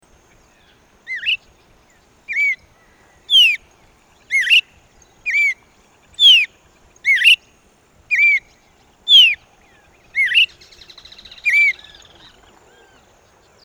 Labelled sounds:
Red-crested Cardinal (Paroaria coronata)
- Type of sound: song
- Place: Pousada Piuval, Transpantaneira km 12, MT, Brazil
- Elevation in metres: 120
- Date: 2012-10-12 08:30